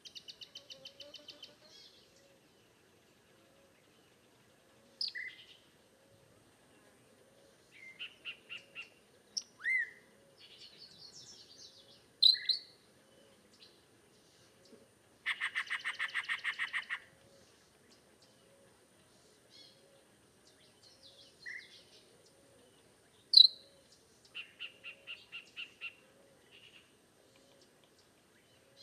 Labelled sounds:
Yellow-breasted Chat (Icteria virens)
- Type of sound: song